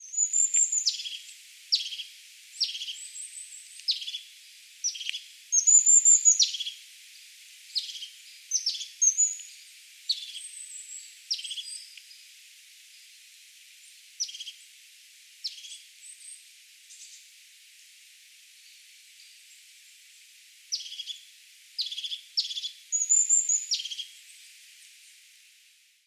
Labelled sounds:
European Crested Tit (Lophophanes cristatus)
- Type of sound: alarm call
- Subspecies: mitratus
- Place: Friedrichshafen Seewald, Bodenseekreis, Baden-Wurttemberg, Germany
- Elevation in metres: 420
- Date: 2014-10-17 13:30